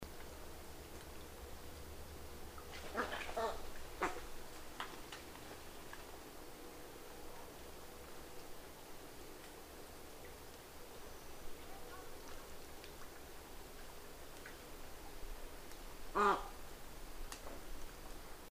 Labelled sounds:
American White Ibis (Eudocimus albus)
- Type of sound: call
- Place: J.N. "Ding" Darling National Wildlife Refuge (near Sanibel), Lee County, Florida, United States
- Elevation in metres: 0
- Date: 2016-02-21 17:20